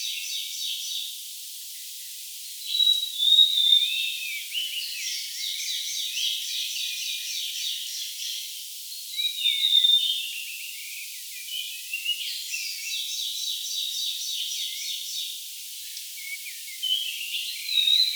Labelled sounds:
Swynnerton's Robin (Swynnertonia swynnertoni)
- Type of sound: song